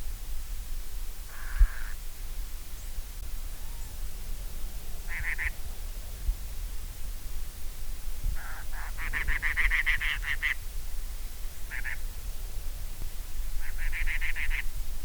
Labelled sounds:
Cactus Wren (Campylorhynchus brunneicapillus)